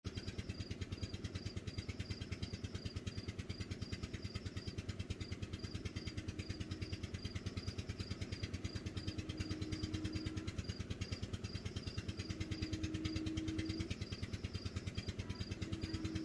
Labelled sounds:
Common Buttonquail (Turnix sylvaticus)
- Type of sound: song
- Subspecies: sylvaticus
- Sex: female
- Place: sidi moussa-oualidia, el jadida, marruecos, Morocco
- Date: 2017-06-21
- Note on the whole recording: Sesión de canto 10 de la que vendremos a llamar hembra segunda. En la parcela donde grabé el día 21 de junio se dio la atípica circunstancia de que había dos hembras de torillo cantando a la vez pues sus territorios eran anexos el uno al otro. Ignoro si cuando las poblaciones de esta especie estaban sanas esa situación era o no más frecuente, pero a día de hoy no lo es en absoluto. Coloqué dos grabadoras intentando que cada uno de los aparatos coincidieran cerca del cantadero de cada uno de los ejemplares. La hembra segunda se mostraba mucho menos activa cantando que la primera y su voz era más aguda con llamadas más cortas pero en estrofas más largas. En alguna ocasión se escucha a la otra hembra respondiendo en la lejanía. Por desgracia hay motores de gasolina cercanos que los lugareños utilizan para accionar bombas de agua con las que regar sus parcelas de cultivo, pero el audio tiene el suficiente interés ornitológico como para subirlo a la web aun con un fuerte filtraje el cual, por otra parte, no parece afectar al canto demasiado debido a su concreto rango de frecuencia sonora. El torillo andaluz tiene una interesante inversión en los papeles sexuales poco frecuente en las aves, ya que la hembra, que es más colorida y casi un tercio mayor que el macho, canta y defiende el territorio mientras que él es quien incuba y cuida de los polluelos